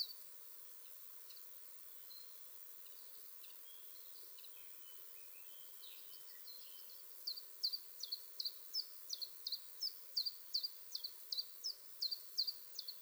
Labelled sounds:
Common Chiffchaff (Phylloscopus collybita)